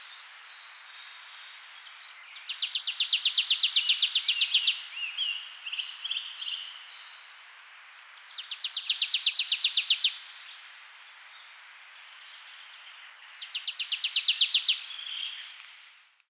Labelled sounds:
Marsh Tit (Poecile palustris)
- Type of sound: song